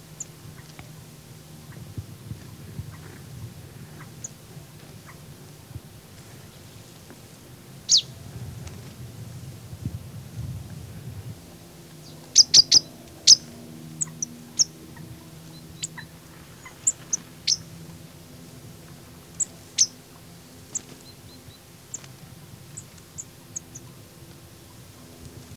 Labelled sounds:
Marsh Tit (Poecile palustris)
- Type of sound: call